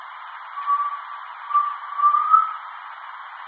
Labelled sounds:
Undulated Tinamou (Crypturellus undulatus)
- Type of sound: song
- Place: Cristalino Jungle Lodge, MT, Brazil
- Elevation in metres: 260
- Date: 2017-08-16 17:00